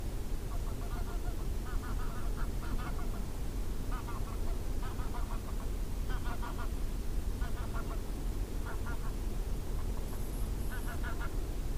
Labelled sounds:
Greylag Goose (Anser anser)
- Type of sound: flight call
- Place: Strandcamping Groede, camping in Zeeland direct aan zee (near Groede), Sluis, Zeeland, Netherlands
- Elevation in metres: 0
- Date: 2020-10-17 23:36